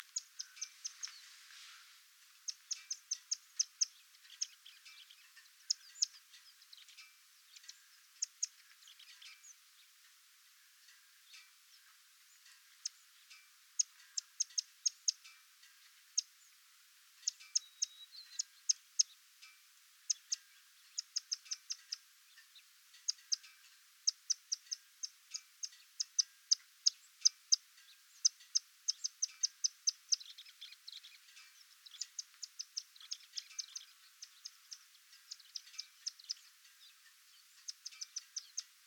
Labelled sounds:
Verdin (Auriparus flaviceps)
- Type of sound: call
- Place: Bouse, La Paz County, Arizona, United States
- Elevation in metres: 600
- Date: 2019-11-30 11:27